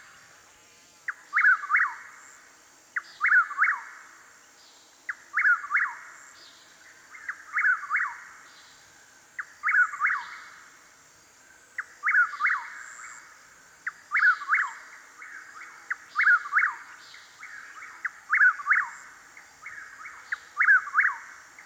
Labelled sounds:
Chuck-will's-widow (Antrostomus carolinensis)
- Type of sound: song